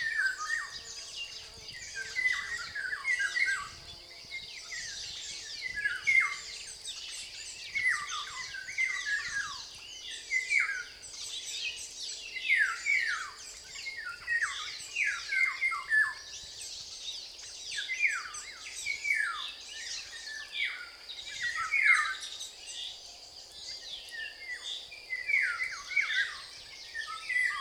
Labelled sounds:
Eurasian Golden Oriole (Oriolus oriolus)